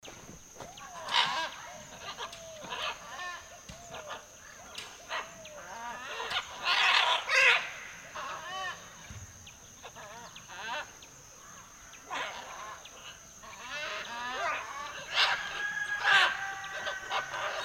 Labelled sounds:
Scarlet Macaw (Ara macao)
- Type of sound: call, flight call
- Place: Mábita, Gracias a Dios, Honduras
- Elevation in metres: 140
- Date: 2016-03-20 06:00